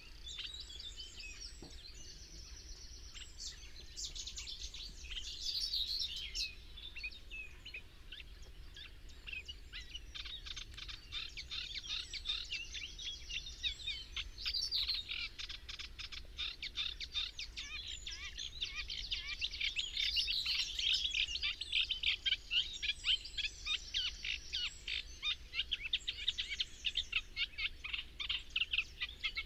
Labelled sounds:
Eurasian Reed Warbler (Acrocephalus scirpaceus)
- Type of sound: song